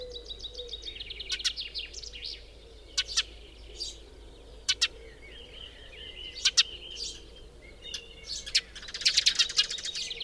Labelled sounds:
Eurasian Tree Sparrow (Passer montanus)
- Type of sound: call
- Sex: male
- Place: Ryedale District (near Helperthorpe), North Yorkshire, England, United Kingdom
- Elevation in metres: 80
- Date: 2013-06-11 04:57